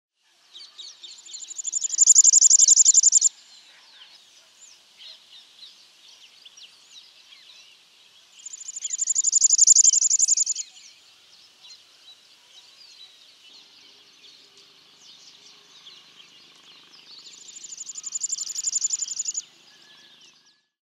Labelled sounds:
Jerdon's Bush Lark (Mirafra affinis)
- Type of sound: song
- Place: Near Bonthagahalli, Mysore County, Karnataka, India
- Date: 2017-04-20 7:30
- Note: Song from the ground